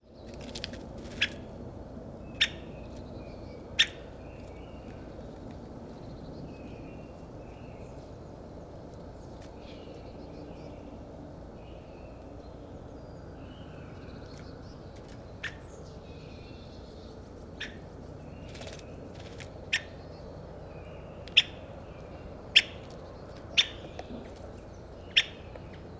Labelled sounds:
White-backed Woodpecker (Dendrocopos leucotos)
- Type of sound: call
- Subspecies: leucotos
- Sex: male
- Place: Rottachberg, Bayern, Germany
- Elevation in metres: 800
- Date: 2015-03-13 11:03
- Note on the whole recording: calls of a male during foraging